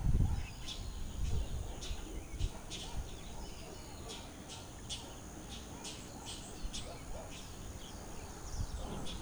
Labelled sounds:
Oriental Dollarbird (Eurystomus orientalis)
- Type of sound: call
- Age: adult
- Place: Dongping Mountain Park, Xiamen, Fujian, China
- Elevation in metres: 200
- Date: 2023-04-26 08:54